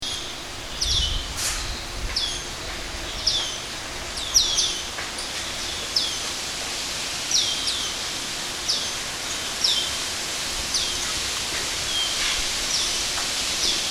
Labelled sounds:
Asian Glossy Starling (Aplonis panayensis)
- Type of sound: call
- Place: College of Liberal Arts, National Taiwan University, Taipei City, Taiwan
- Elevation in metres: 15
- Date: 2012-03-26 09:16